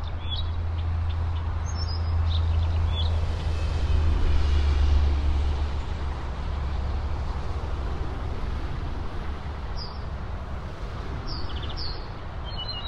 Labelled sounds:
Blyth's Reed Warbler (Acrocephalus dumetorum)
- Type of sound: song